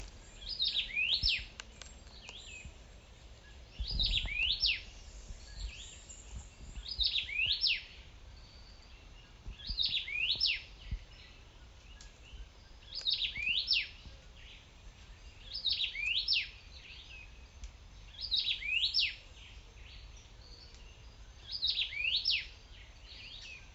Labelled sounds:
Puerto Rican Vireo (Vireo latimeri)
- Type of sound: song
- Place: Guayama, Guamaní, Guayama, Puerto Rico
- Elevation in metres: 400
- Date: 2017-05-09 10:57
- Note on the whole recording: In response to Vireo altiloquus? (see XC370027 and XC370024)